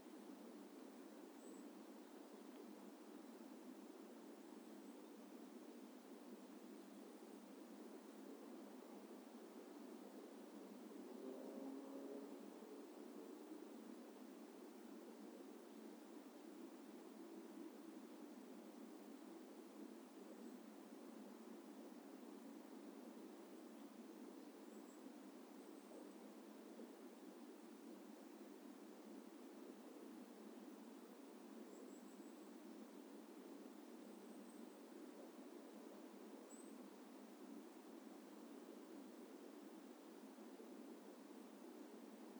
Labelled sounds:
Goldcrest (Regulus regulus)
- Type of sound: call